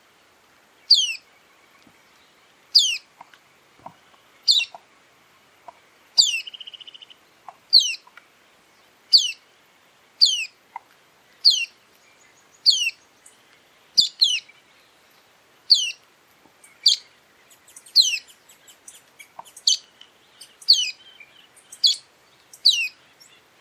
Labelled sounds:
Sooty-fronted Spinetail (Synallaxis frontalis)
- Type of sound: alarm call, call
- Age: adult
- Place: Nerópolis, Goiás-Fundação Paulo de Tarso, Brazil
- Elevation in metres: 850
- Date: 2020-06-01 6:48